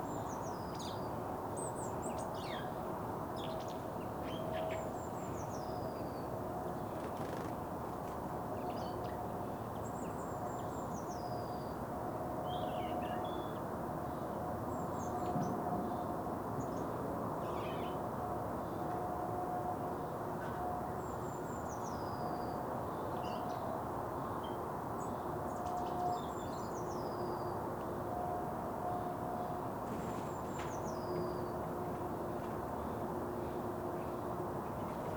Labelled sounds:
European Robin (Erithacus rubecula)